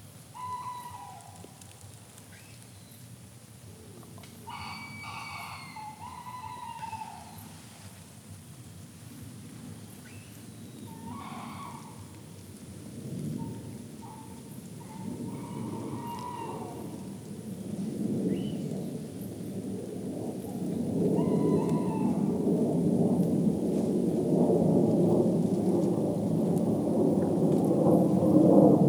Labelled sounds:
Tawny Owl (Strix aluco)
- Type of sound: song